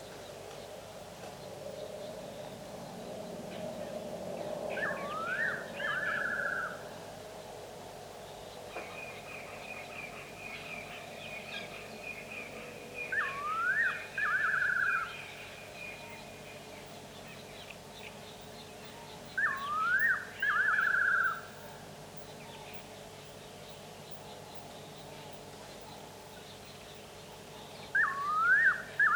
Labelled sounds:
Fiery-necked Nightjar (Caprimulgus pectoralis)
- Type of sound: call